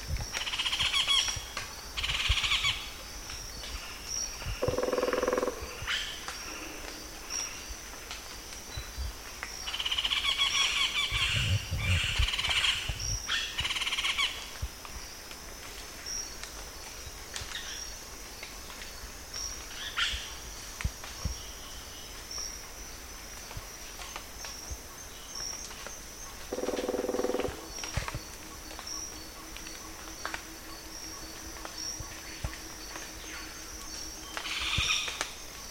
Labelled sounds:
Yellow-tufted Woodpecker (Melanerpes cruentatus)
- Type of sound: song